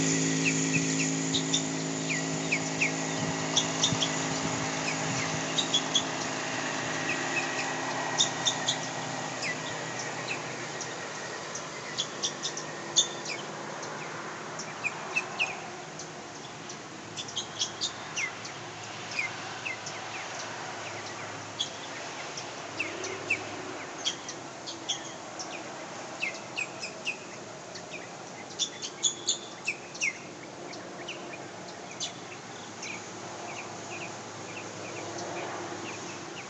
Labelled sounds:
Cuban Blackbird (Ptiloxena atroviolacea)
- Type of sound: song
- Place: Avenida Monumental y Carretera Central, Cotorro, Cuba
- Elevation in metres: 100
- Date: 2019-10-01 10:09